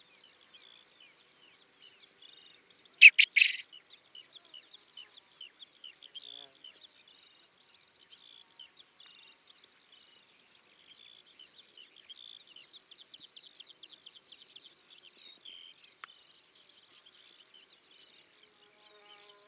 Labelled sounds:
Japanese Quail (Coturnix japonica)
- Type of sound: song
- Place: Kabansky District, Buryatiya Republits, Russian Federation
- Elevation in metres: 460
- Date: 2019-06-23 05:00